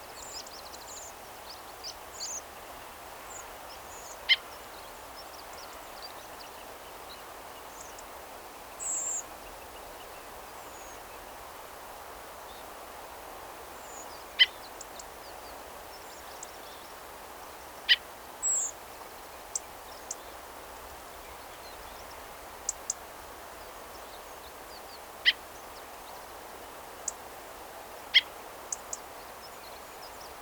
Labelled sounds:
Redwing (Turdus iliacus)